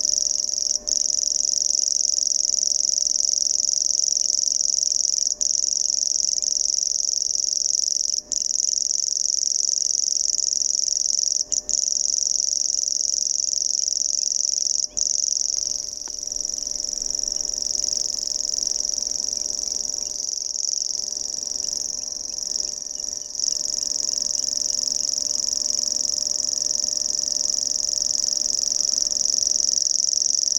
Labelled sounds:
Common Grasshopper Warbler (Locustella naevia)
- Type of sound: song